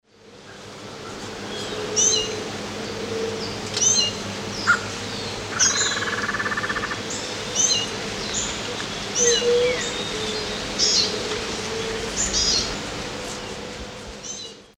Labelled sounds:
Saffron Siskin (Spinus siemiradzkii)
- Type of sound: call, calls
- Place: Guayas: Cerro Blanco, Ecuador
- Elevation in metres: 50